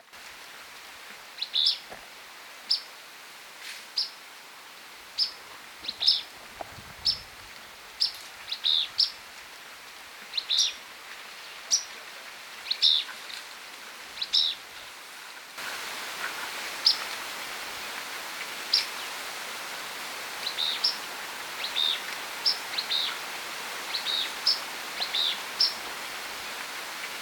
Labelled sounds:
Pale-breasted Spinetail (Synallaxis albescens)
- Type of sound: call, song
- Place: road to Piñetas, Mamore, Beni Department, Bolivia
- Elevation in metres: 160
- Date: 2022-01-26 11:19